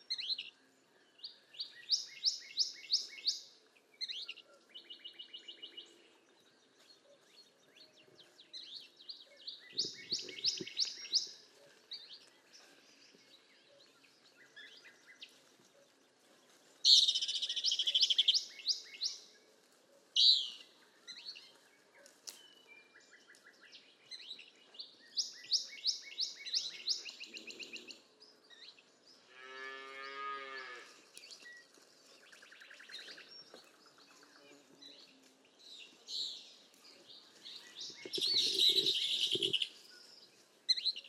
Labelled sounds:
Thick-billed Kingbird (Tyrannus crassirostris)
- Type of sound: call